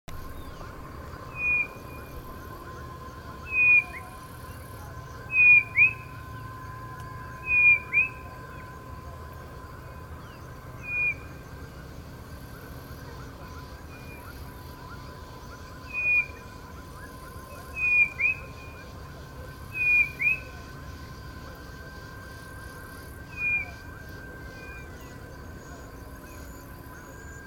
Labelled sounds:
White-bellied Nothura (Nothura boraquira)
- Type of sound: call, song
- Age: adult
- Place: Lomas de Arena, Santa Cruz, Bolivia
- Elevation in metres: 420
- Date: 2021-02-26 18:20
- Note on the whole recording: Bird not seen. Bird started vocalizing just when I was right beside it. In thick bush along the trail around 3-4 metres on the ground. Note loud song- and then very weak single call given by another individual around 10 m away. Usually, you hear this song occasionally during the day, but at this season, middle of rainy season and end of breeding for many species (like Red-legged Seriema- another ground dwelling bird), the species seldom vocalizes. So, this would appear to be an end of day vocalization, given at the beginning of Nautical Twilight